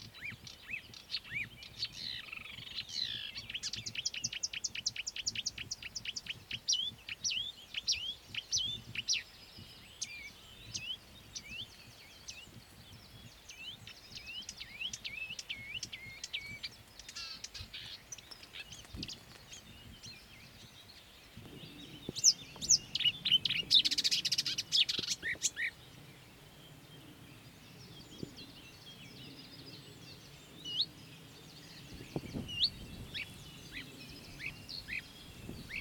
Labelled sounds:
Marsh Warbler (Acrocephalus palustris)
- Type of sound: song